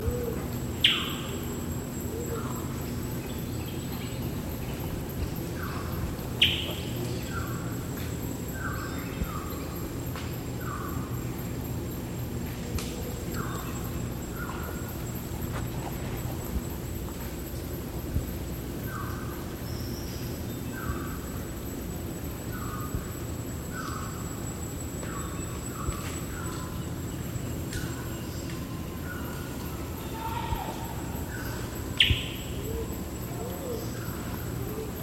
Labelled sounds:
Graceful Honeyeater (Microptilotis gracilis)
- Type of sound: song
- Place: Amamapare, Freeport, Papua, Indonesia
- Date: 2002-04-18 07:30